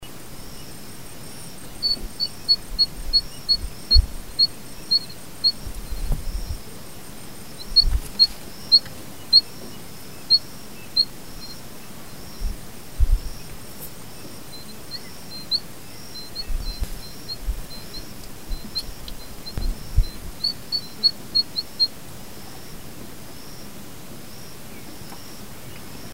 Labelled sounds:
Dwarf Tinamou (Taoniscus nanus)
- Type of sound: call
- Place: Parque Nacional Serra da Canastra, São Roque de Minas, MG, Brazil
- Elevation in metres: 1
- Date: 2012-10-31 10:30
- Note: Próximo da bifurcação para cachoeira do Rolinho. Idem a descrição anterior. O indivíduo foi localizado em área de campo limpo seco, ao lado de outras espécies ameaçadas: Cistothorus platensis, Geositta poeciloptera, Anthus nattereri, Alectrurus tricolor, Culicivora caudacuta e Coryphaspiza melanotis. Também encontrei mais 2 espécies de aves cinegéticas, Rhynchotus rufescens e Nothura maculosa vocalizavam no local. Encontrei T. nanus em outros 3 locais distintos no alto do PNSC. É incrível como é difícil visualizá-los no capim denso, entretanto, em outro encontro consegui ver um deles que deu um pulo por entre a vegetação a poucos metros de mim